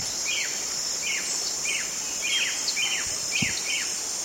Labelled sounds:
Scarlet-rumped Cacique (Cacicus microrhynchus)
- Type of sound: song
- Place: Refigio Bartola, Rio San Juan, Nicaragua
- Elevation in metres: 90
- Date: 2015-12-12 05:30